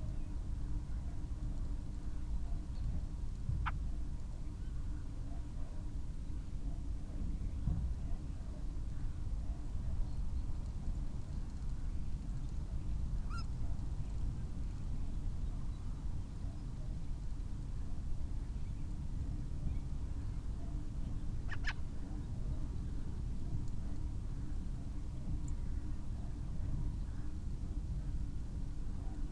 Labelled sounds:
Fieldfare (Turdus pilaris)